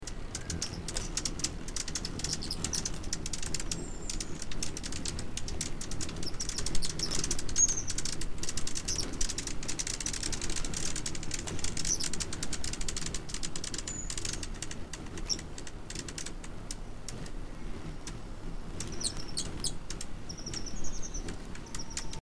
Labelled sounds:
Blue-vented Hummingbird (Saucerottia hoffmanni)
- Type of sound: call
- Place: Puntarenas, Costa Rica
- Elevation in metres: 1400
- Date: 2013-05-27 11:15
- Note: interaction trills and chip calls in flight at feeder